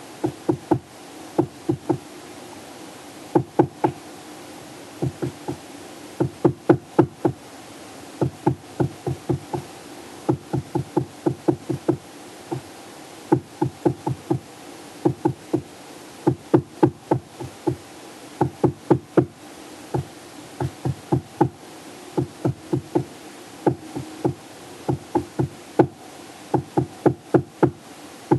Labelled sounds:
Black Woodpecker (Dryocopus martius)
- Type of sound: drumming